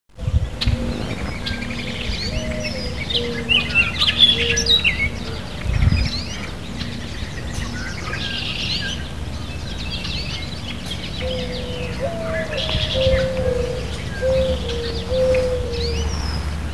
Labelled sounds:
Orchard Oriole (Icterus spurius)
- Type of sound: song
- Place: Shady Acres Campgrounds, Crispell Lake, Liberty Township, Jackson County, Michigan, United States
- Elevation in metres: 320
- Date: 2016-04-27 17:35